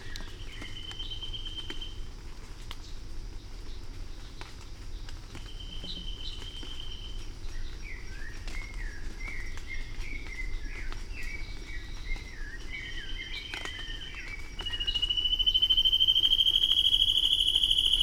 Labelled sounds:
Spot-backed Antshrike (Hypoedaleus guttatus)
- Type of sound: song